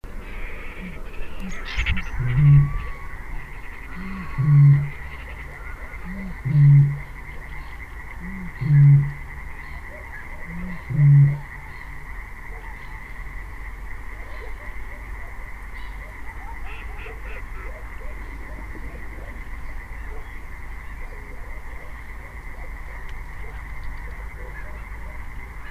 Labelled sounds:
Eurasian Bittern (Botaurus stellaris)
- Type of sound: song
- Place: Gmina Sosnowica (near Pieszowola), Parczew County, Lublin Voivodeship, Poland
- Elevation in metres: 160
- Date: 2010-04-18 22:30